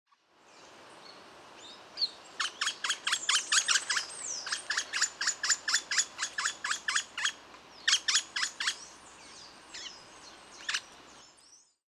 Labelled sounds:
Stripe-cheeked Woodpecker (Piculus callopterus)
- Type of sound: call
- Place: Cerro Azul area, Panama
- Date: 2015-02-23 10:00
- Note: After play-back